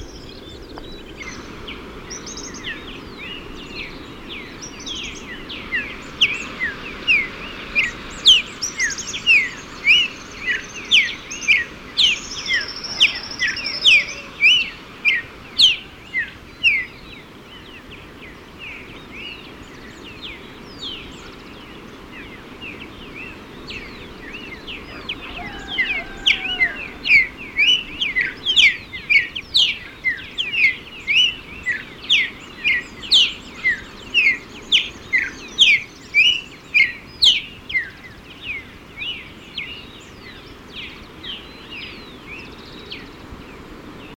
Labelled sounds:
Streaked Saltator (Saltator striatipectus)
- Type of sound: song